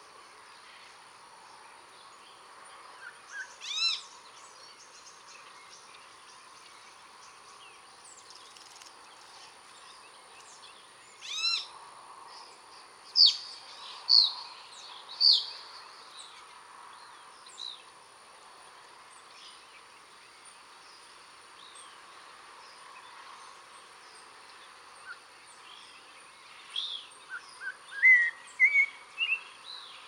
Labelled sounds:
Great Kiskadee (Pitangus sulphuratus)
- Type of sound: song